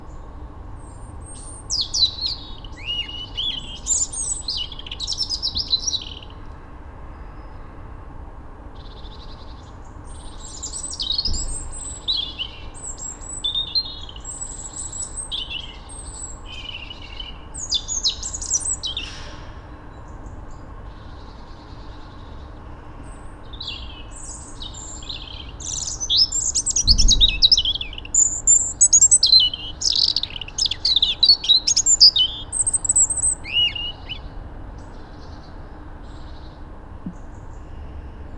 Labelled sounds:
European Robin (Erithacus rubecula)
- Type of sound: song
- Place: Toulouse, Haute-Garonne, Languedoc-Roussillon Midi-Pyrénées, France
- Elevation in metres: 140
- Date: 2016-11-27 08:30
- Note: Recorded with Tascam DR05 and amplified parabole Wildtronics, mono model - Normalized with Audacity - 31 - TOULOUSE, le 27 novembre 2016 8h15, Bazacle. With a large ending call